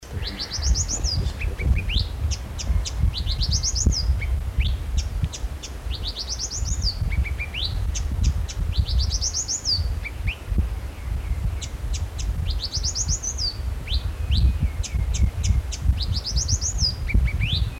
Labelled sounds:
Black-breasted Boatbill (Machaerirhynchus nigripectus)
- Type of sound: song
- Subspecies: saturatus
- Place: 7 corners, near Tari Gap, Southern Highlands, Papua New Guinea
- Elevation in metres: 2680
- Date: 2006-12-25 7:35